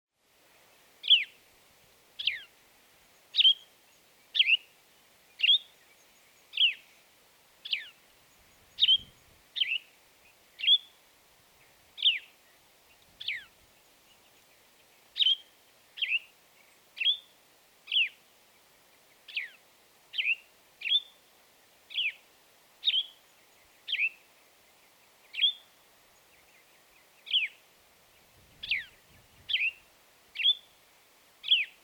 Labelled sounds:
Grey Vireo (Vireo vicinior)
- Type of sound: song
- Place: Chasm Creek, Yavapai Co., Arizona, United States
- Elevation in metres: 1000
- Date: 2011-05-01 08:00
- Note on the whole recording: Territorial bird singing while foraging in open juniper and mesquite